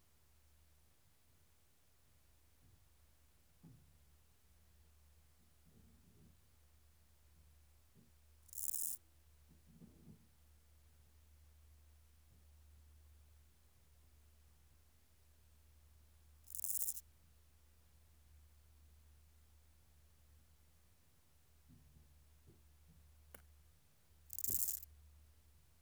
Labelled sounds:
Meadow Grasshopper (Pseudochorthippus parallelus)